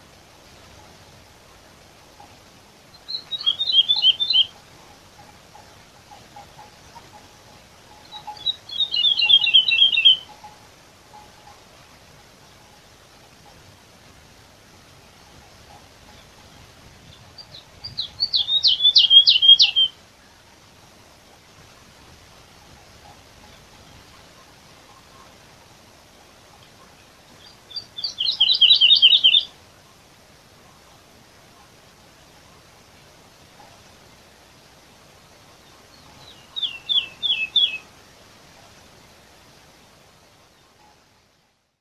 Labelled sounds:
Woodlark (Lullula arborea)
- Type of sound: song